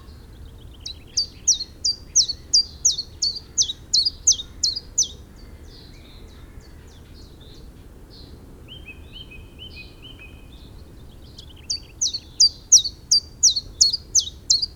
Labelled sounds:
Common Chiffchaff (Phylloscopus collybita)
- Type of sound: song